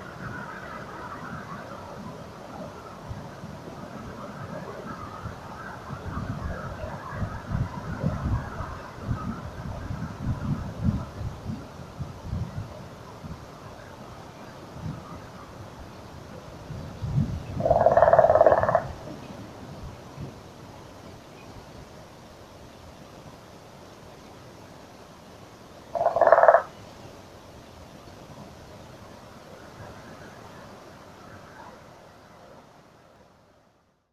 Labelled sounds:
Grey-headed Woodpecker (Picus canus)
- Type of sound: drumming